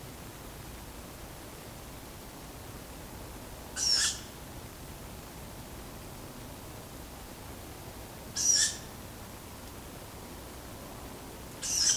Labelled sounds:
Tawny Owl (Strix aluco)
- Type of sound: begging call